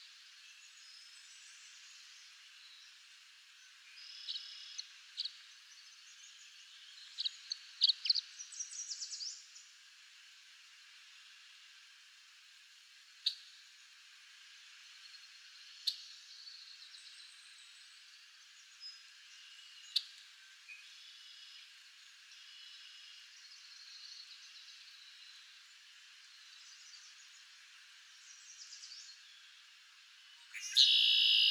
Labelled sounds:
Tree Swallow (Tachycineta bicolor)